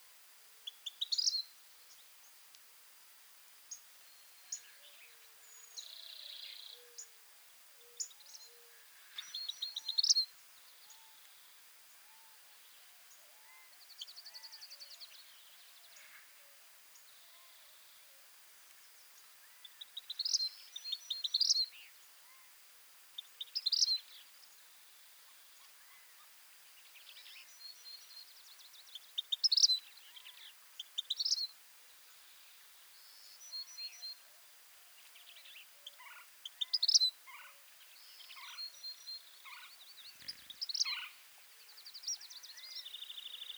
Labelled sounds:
Vermilion Flycatcher (Pyrocephalus obscurus)
- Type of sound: song